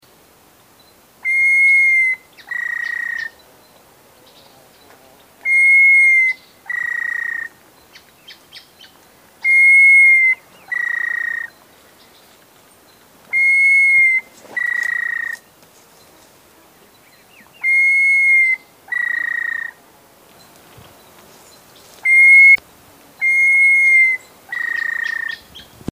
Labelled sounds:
Muisca Antpitta (Grallaria rufula)
- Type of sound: song
- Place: Chingaza NP, Colombia
- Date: 2010-04-05